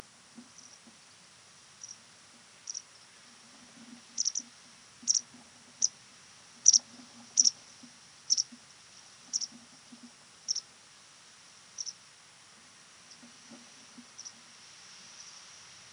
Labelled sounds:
White Wagtail (Motacilla alba)
- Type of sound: flight call
- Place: Île-de-Sein, Finistère, Bretagne, France
- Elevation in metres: 0
- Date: 2021-09-21 09:00